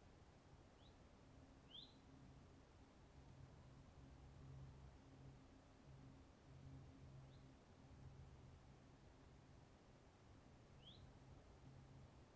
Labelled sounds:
Common Chiffchaff (Phylloscopus collybita)